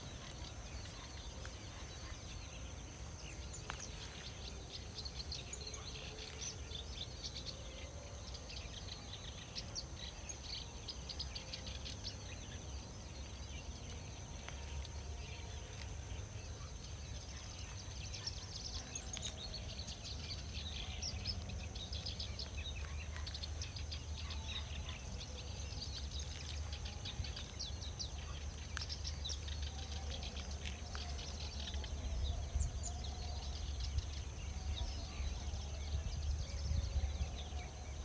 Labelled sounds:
Black-browed Reed Warbler (Acrocephalus bistrigiceps)
- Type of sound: song
- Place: Fengshou road, Dongfang, Hainan, China
- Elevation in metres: 10
- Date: 2023-03-16 07:30